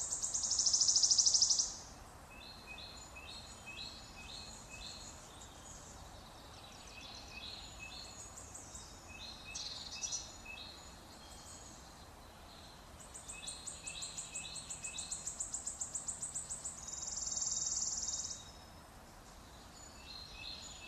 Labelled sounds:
Wood Warbler (Phylloscopus sibilatrix)